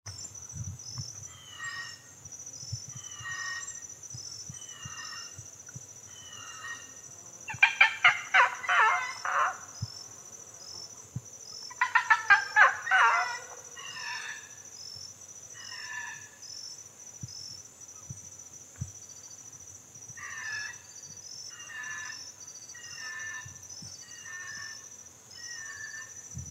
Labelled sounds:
Red-throated Caracara (Ibycter americanus)
- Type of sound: song
- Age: adult
- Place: Fazenda Fartura, Santana do Araguaia, Pará, Brazil
- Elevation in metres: 200
- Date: 2022-05-24 17:30